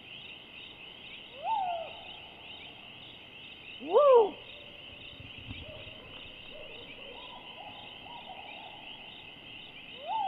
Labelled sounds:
African Wood Owl (Strix woodfordii)